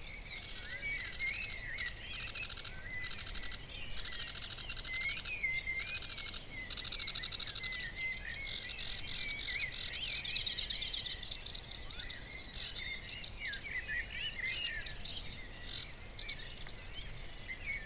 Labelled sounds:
Sedge Warbler (Acrocephalus schoenobaenus)
- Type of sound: song